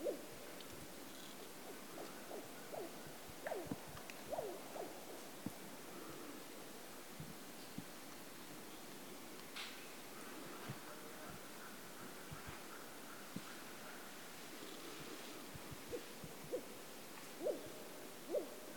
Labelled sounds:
Mottled Owl (Strix virgata)
- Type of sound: song